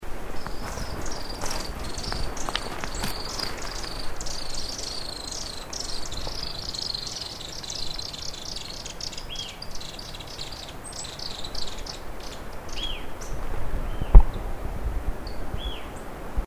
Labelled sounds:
Thorn-tailed Rayadito (Aphrastura spinicauda)
- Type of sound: song
- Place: Refugio Neumeyer, Valle Challhuaco, Bariloche, Rio Negro, Argentina
- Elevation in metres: 1300
- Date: 2012-03-24